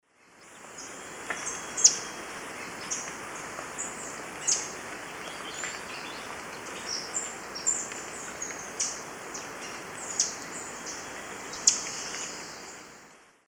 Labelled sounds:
Ashy-throated Bush Tanager (Chlorospingus canigularis)
- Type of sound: call
- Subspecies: signatus
- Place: Napo: Volcán Sumaco, Ecuador
- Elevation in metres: 1700